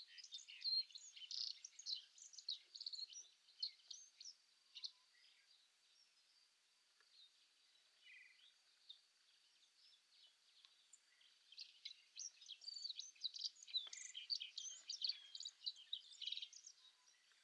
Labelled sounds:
Black-faced Bunting (Emberiza spodocephala)
- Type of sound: subsong